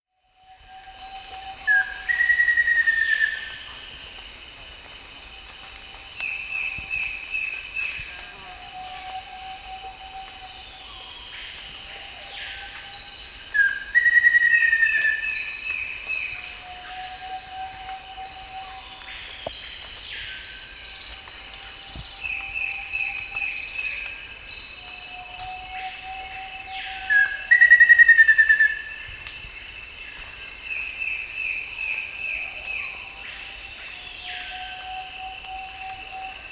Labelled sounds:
Black-faced Antthrush (Formicarius analis)
- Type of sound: song
- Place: Presidente Figueiredo, Amazonas, Brazil
- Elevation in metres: 180
- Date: 2019-03-30 7:15